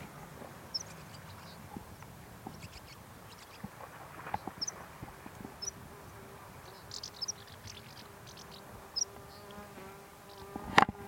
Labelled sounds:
Common House Martin (Delichon urbicum)
- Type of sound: call, song
- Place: Power Head, County Cork, Ireland
- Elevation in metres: 30
- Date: 2018-06-12 15:22